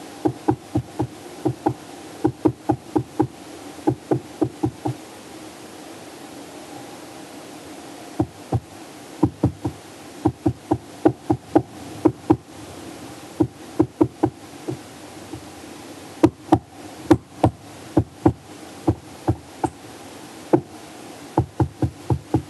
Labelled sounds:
Black Woodpecker (Dryocopus martius)
- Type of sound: drumming